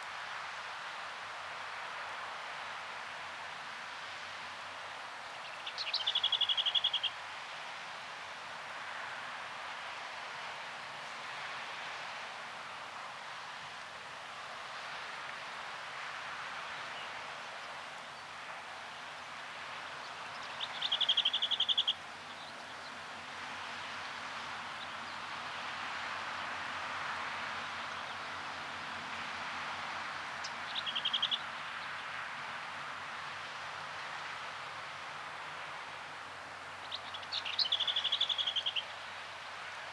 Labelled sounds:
Lesser Whitethroat (Curruca curruca)